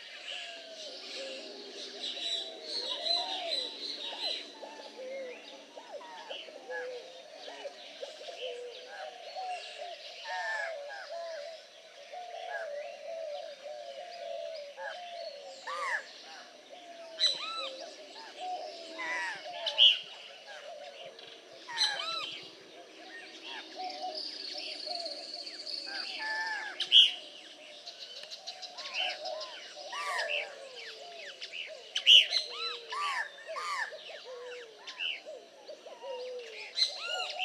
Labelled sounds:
Cassin's Kingbird (Tyrannus vociferans)
- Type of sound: call